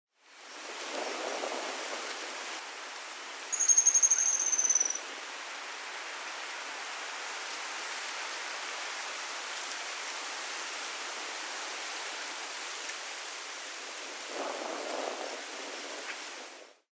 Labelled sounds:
White-wedged Piculet (Picumnus albosquamatus)
- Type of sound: song
- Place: Lomas de Arena, Santa Cruz, Bolivia
- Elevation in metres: 420
- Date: 2016-09-05 09:30